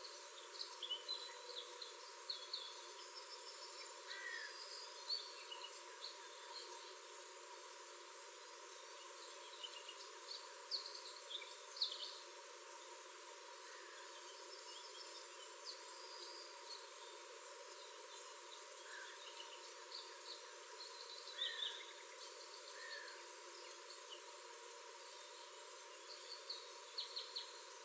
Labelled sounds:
Eurasian Blackcap (Sylvia atricapilla)
- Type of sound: song